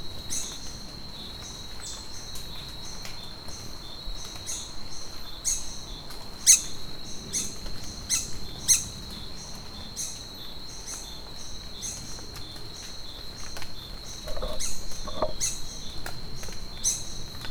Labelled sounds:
Green Hermit (Phaethornis guy)